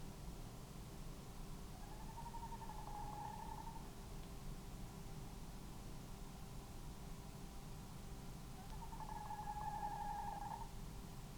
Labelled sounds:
Tawny Owl (Strix aluco)
- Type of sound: call, song
- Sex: female, male
- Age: adult
- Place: Ryedale District (near Helperthorpe), North Yorkshire, England, United Kingdom
- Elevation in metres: 70
- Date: 2020-04-29 02:45
- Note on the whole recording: Tawny owl call ... xlr mics in a SASS on tripod to Zoom H5 ... not filtered ... background noise ... taken from extended recording